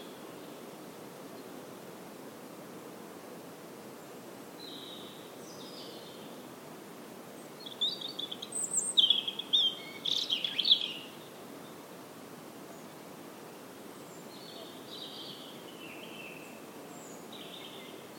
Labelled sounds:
European Robin (Erithacus rubecula)
- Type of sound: song